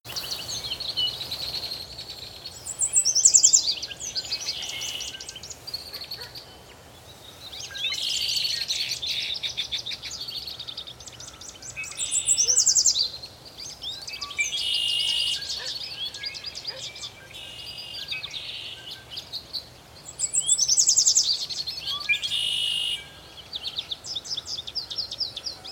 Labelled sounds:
American Yellow Warbler (Setophaga aestiva)
- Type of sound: song
- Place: Port Townsend, Jefferson County, Washington, United States
- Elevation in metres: 10
- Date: 2021-05-06 08:30